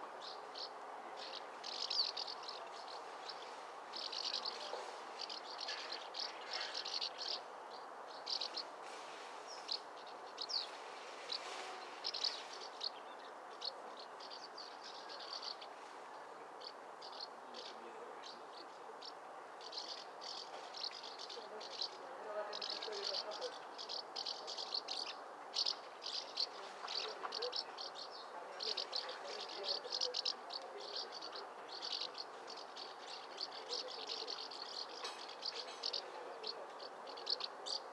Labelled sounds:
Common House Martin (Delichon urbicum)
- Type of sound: flight call